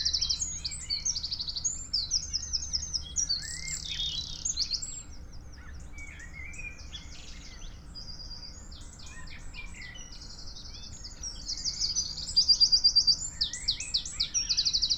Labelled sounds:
Eurasian Wren (Troglodytes troglodytes)
- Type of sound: song